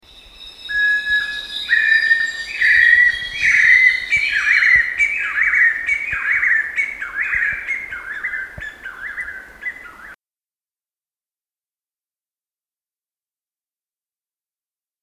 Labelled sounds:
Singing Quail (Dactylortyx thoracicus)
- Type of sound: song
- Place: Mexico, Chiapas El Triunfo
- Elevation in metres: 1900
- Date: 2012-02-28